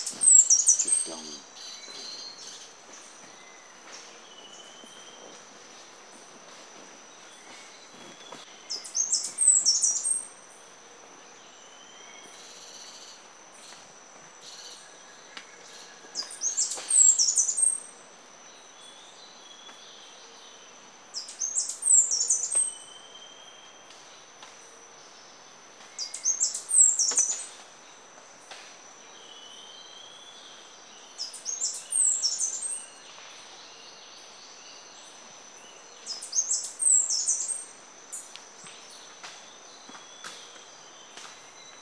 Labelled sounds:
Orange-billed Sparrow (Arremon aurantiirostris)
- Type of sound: song
- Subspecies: occidentalis
- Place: Rio Palenque, Patricia Pilar, Pichincha, Ecuador
- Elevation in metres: 180
- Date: 2017-11-14 08:30
- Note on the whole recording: Same individual as in XC410445